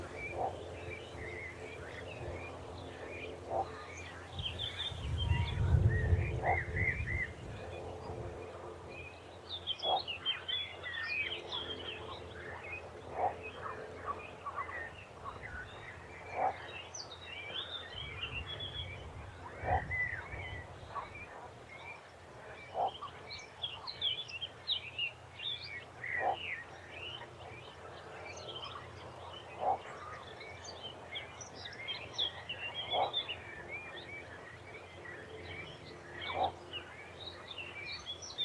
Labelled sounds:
Little Bittern (Ixobrychus minutus)
- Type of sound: song
- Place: Zevenhuizen, Zuidplas, Zuid-Holland, Netherlands
- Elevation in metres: 0
- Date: 2013-06-08 13:30